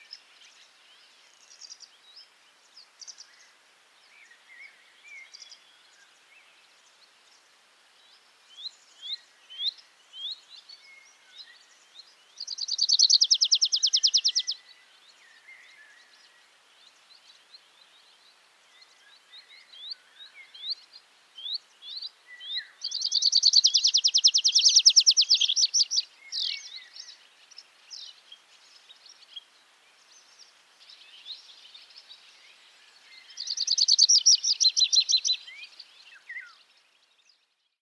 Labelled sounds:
Tree Pipit (Anthus trivialis)
- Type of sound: song